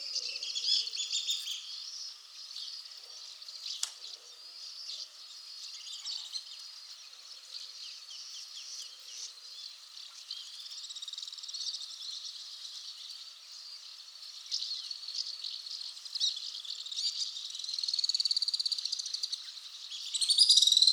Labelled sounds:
Alpine Swift (Tachymarptis melba)